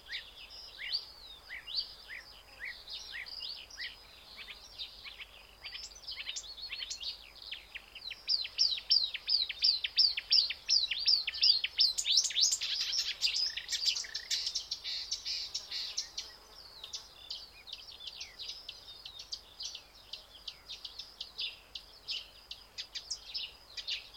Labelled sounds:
Marsh Warbler (Acrocephalus palustris)
- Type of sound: song